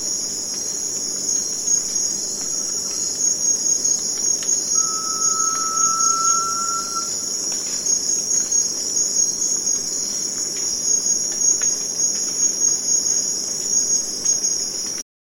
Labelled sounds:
Black-crowned Pitta (Erythropitta ussheri)
- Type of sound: call